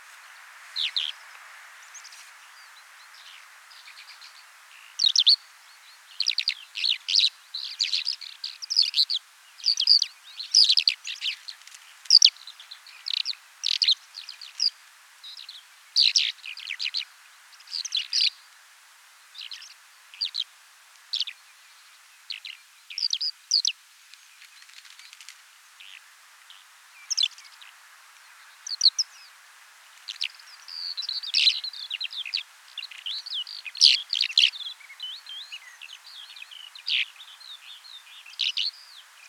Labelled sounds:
Eurasian Skylark (Alauda arvensis)
- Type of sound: call, song
- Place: Schiermonnikoog, Schiermonnikoog, Friesland, Netherlands
- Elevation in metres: 0
- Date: 2014-09-27 12:00
- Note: Two fighting birds in foreground, singing individual in background